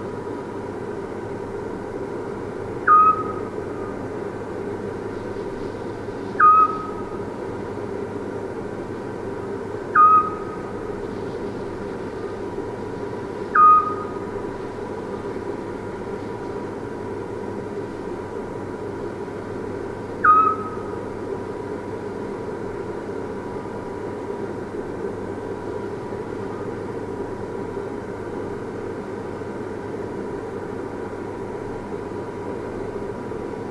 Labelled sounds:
Eurasian Scops Owl (Otus scops)
- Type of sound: song